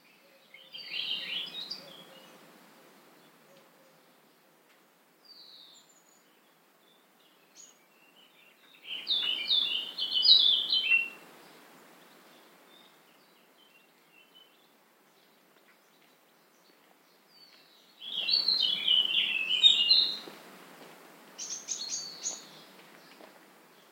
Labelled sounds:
Eurasian Blackcap (Sylvia atricapilla)
- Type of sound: song